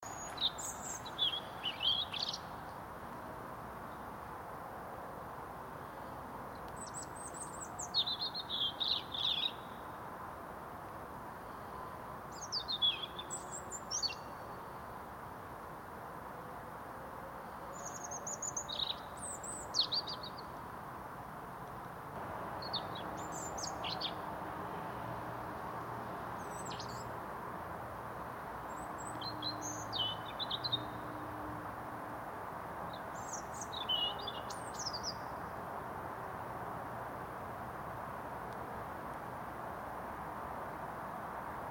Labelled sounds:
European Robin (Erithacus rubecula)
- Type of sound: call, song
- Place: Arnhem, Arnhem, Gelderland, Netherlands
- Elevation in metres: 10
- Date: 2015-12-09 07:23
- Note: Wintersong... (I hear no difference with summersong)